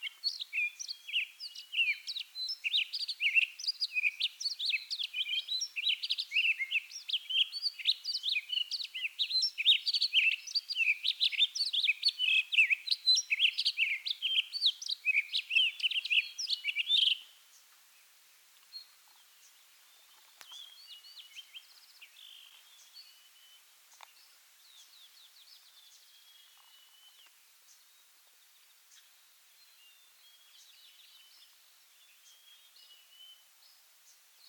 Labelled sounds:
Townsend's Solitaire (Myadestes townsendi)
- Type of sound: song